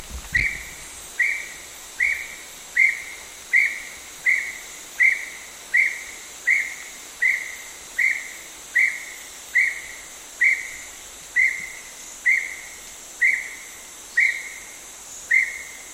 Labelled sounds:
Blue-eared Barbet (Psilopogon duvaucelii)
- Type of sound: call
- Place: Tabin Wildlife Preserve, Lahad Datu, Sabah, Malaysia
- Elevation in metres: 280
- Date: 2013-08-24 07:00